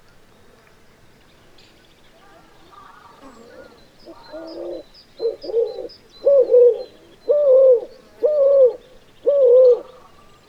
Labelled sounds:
Yellow-eyed Pigeon (Columba eversmanni)